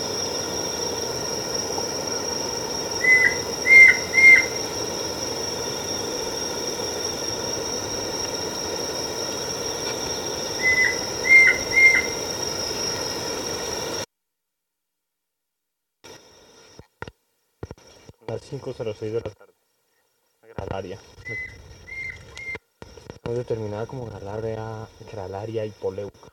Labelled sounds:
White-bellied Antpitta (Grallaria hypoleuca)